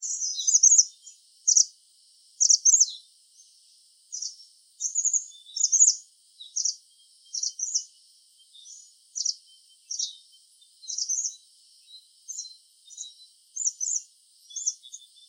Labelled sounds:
Grey-chinned Minivet (Pericrocotus solaris)
- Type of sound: song
- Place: Doi Inthanon National Park, Chiang Mai, Thailand
- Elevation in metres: 1600
- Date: 2015-02-23 08:30